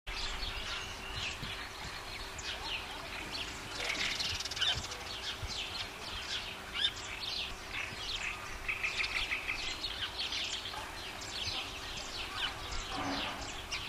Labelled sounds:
House Sparrow (Passer domesticus)
- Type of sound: call
- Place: centro de visitantes José Antonio Valverde, aznalcázar, sevilla, andalucía, Spain
- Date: 2015-05-18
- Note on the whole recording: En el centro hay una buena colonia de cría de gorriones comunes. El lugar es un centro de interpretación de la naturaleza ubicado en una laguna con vegetación natural donde cría una gran colonia de garzas